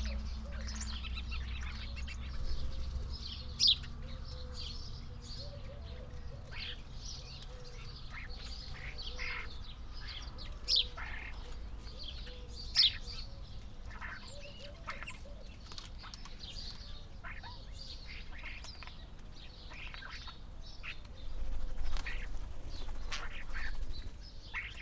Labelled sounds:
Common Starling (Sturnus vulgaris)